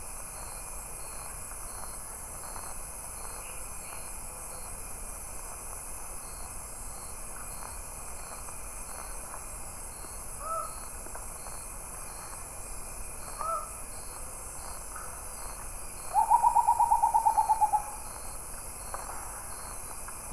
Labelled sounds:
Rufous Potoo (Nyctibius bracteatus)
- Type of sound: call, song
- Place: Gareno Lodge, Napo, Ecuador
- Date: 2006-02-17 19:00
- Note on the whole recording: ID certainty 100%. (Archiv. tape 193 side A track 16 seq. C)